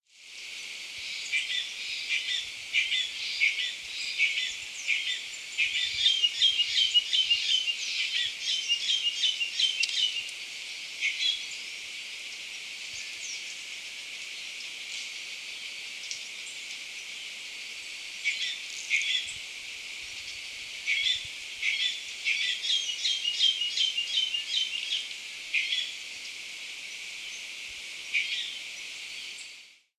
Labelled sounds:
Southern Mountain Cacique (Cacicus chrysonotus)